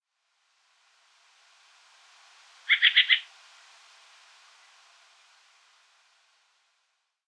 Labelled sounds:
Fieldfare (Turdus pilaris)
- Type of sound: flight call, nocturnal flight call
- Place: Arnhem, Arnhem, Gelderland, Netherlands
- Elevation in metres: 10
- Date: 2019-10-31 02:34